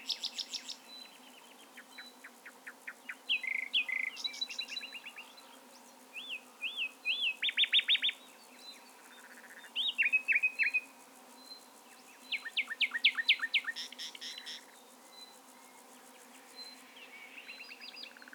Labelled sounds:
Common Nightingale (Luscinia megarhynchos)
- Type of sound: song